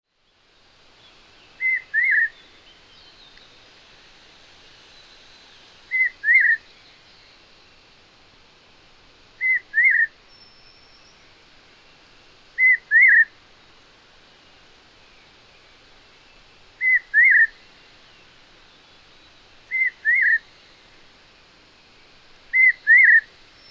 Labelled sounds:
Large Hawk-Cuckoo (Hierococcyx sparverioides)